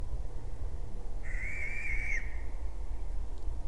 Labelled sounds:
Western Barn Owl (Tyto alba)
- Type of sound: song
- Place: Bagmere Nature Reserve, Cheshire, United Kingdom
- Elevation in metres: 70
- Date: 2019-05-12 22:00